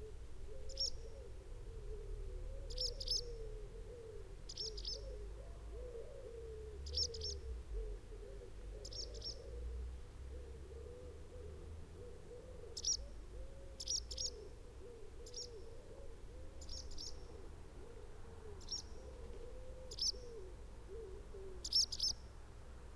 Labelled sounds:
Barn Swallow (Hirundo rustica)